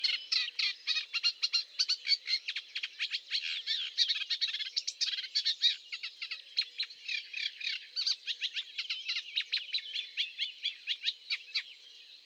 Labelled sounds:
Eurasian Reed Warbler (Acrocephalus scirpaceus)
- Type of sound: song
- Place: Gif-sur-Yvette, Essonne, Île-de-France, France
- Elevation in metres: 70
- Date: 2020-06-20 05:00